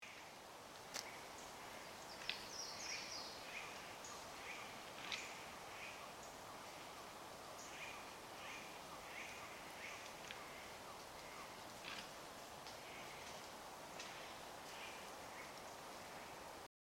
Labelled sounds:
Azure-hooded Jay (Cyanolyca cucullata)
- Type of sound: call
- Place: Parque Nacional Celaque, arriba de centro de visitantes, Lempira, Honduras
- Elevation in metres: 1800
- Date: 2013-03-11 11:30